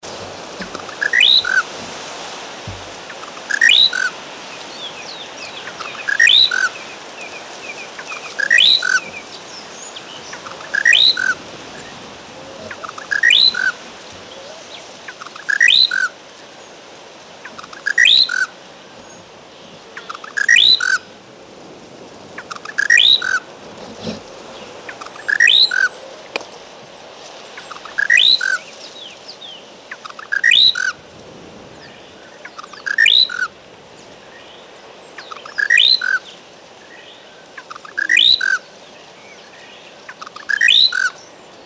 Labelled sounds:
Monotonous Lark (Mirafra passerina)
- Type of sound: song
- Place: Kruger Park (near Kruger National Park), Mopani, Limpopo, South Africa
- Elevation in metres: 400
- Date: 2020-02-23 09:30